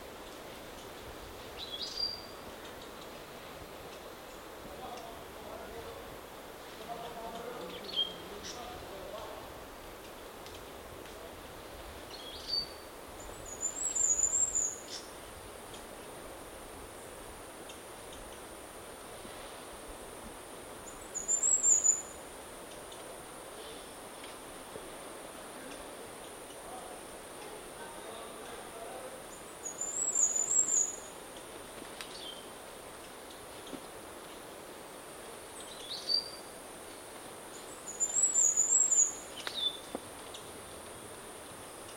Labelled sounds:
Sunda Warbler (Phylloscopus grammiceps)
- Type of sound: song
- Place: Gede Pangrango National Park, West Java Province, Java, Indonesia
- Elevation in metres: 1700
- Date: 2015-03-01 09:30
- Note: The notes on 0:01, 0:07, 0:11, 0:31, 0:35, and 0:39 are calls of Mountain Tailorbird (Phyllergates cuculatus)